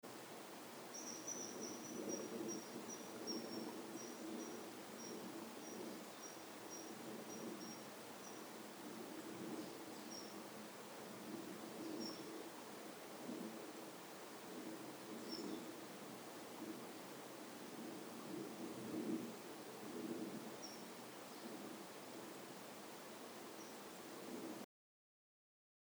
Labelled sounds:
Common Kingfisher (Alcedo atthis)
- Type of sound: flight call
- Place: Bobingen / Schwettinger -in Bayern, Germany
- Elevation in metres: 516
- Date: 2018-11-10